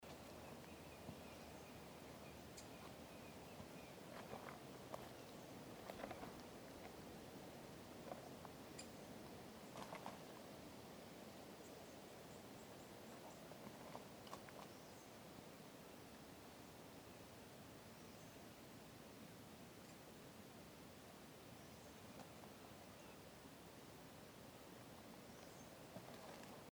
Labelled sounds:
Smoky-brown Woodpecker (Leuconotopicus fumigatus)
- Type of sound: call
- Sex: female, male
- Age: adult
- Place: Provincia de Alajuela, Costa Rica
- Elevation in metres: 1372
- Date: 2020-02-07 14:30